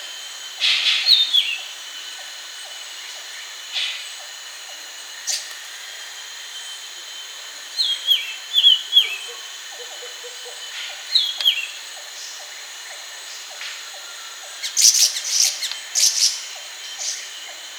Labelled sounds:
Streaked Bulbul (Ixos malaccensis)
- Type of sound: song